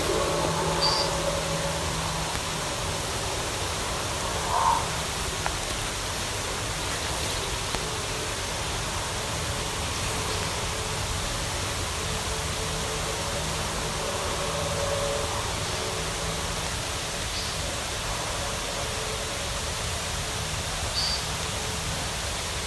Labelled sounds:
American Woodcock (Scolopax minor)